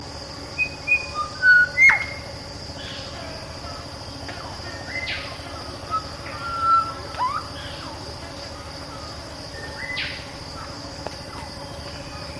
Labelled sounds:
Arafura Shrikethrush (Colluricincla megarhyncha)
- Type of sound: song
- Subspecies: megarhyncha
- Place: Tangguh, West Papua, Indonesia
- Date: 2002-03-27 06:02